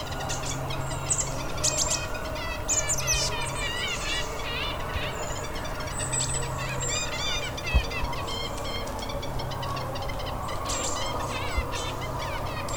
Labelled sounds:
Red-breasted Nuthatch (Sitta canadensis)
- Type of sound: various calls from about 10 individuals Recorded on a Marantz PMD661 recorder using a Sennheiser ME66 microphone. playback-used:no